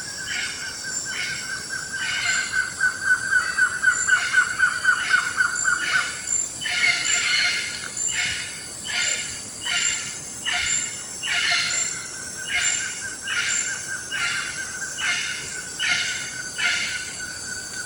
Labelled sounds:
Gartered Trogon (Trogon caligatus)
- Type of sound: song